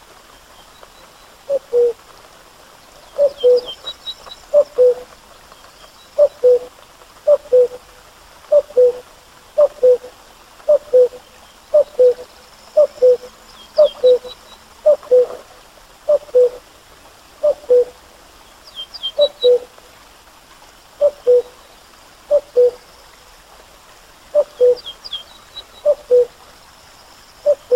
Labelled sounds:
Common Cuckoo (Cuculus canorus)
- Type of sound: song